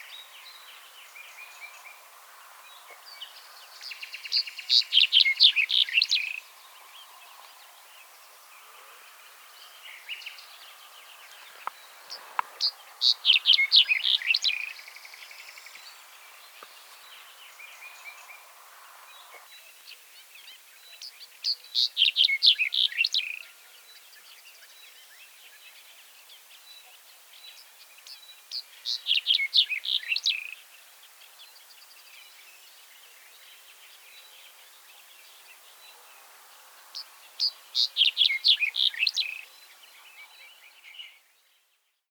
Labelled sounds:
Black-headed Bunting (Emberiza melanocephala)
- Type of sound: song